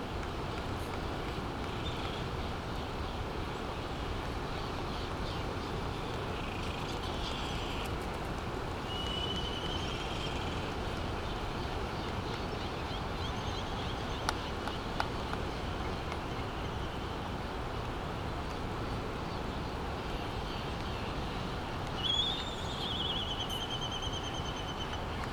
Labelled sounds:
Laysan Albatross (Phoebastria immutabilis)
- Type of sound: display